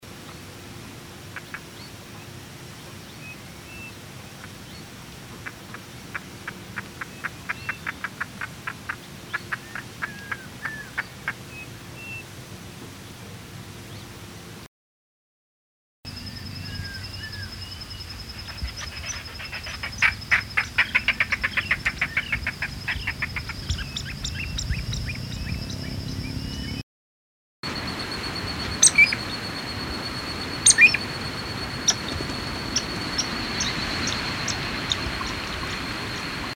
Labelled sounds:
Groove-billed Ani (Crotophaga sulcirostris)
- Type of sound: call
- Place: Azuay: upper Yunguilla Valley, Ecuador
- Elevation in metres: 1650
- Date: 2008-03-03 13:00